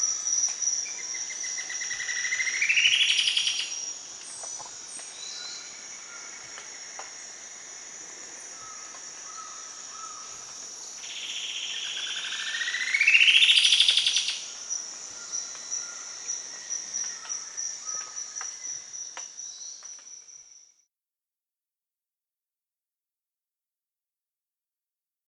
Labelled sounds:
Striped Woodcreeper (Xiphorhynchus obsoletus)
- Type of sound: song